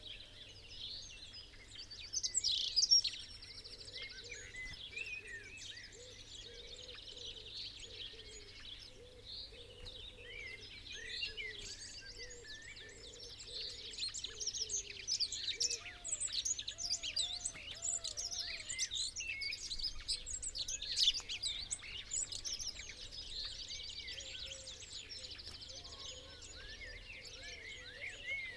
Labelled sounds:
Dunnock (Prunella modularis)
- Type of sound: song, subsong
- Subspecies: occidentalis
- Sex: male
- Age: adult
- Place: Ryedale District, (near Helperthorpe), North Yorkshire, England, United Kingdom
- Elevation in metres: 80
- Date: 2021-05-15 06:11
- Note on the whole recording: Dunnock trills ... song ... dpa 4060s clipped to twigs to Zoom H5 ... extended unattended recording ... time edited ... background noise